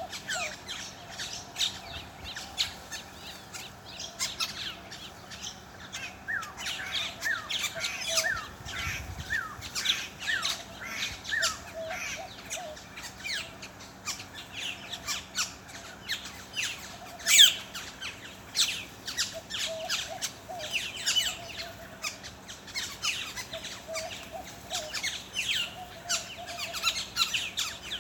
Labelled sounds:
Australasian Figbird (Sphecotheres vieilloti)
- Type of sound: song